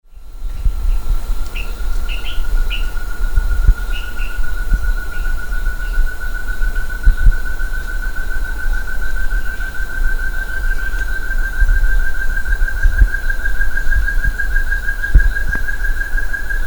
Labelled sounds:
Barred Antthrush (Chamaeza mollissima)
- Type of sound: song
- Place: Abra Patricia, Amazonas, Peru
- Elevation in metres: 2300
- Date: 2010-12-03 9:10